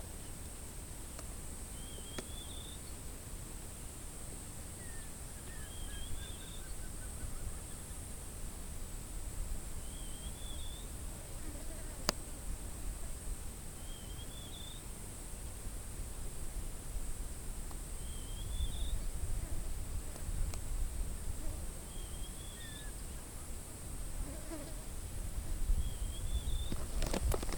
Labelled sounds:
Grey Tit-Flycatcher (Myioparus plumbeus)
- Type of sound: song
- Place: Mognori, West Gonja, Northern Region, Ghana
- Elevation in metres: 140
- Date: 2022-04-05 10:00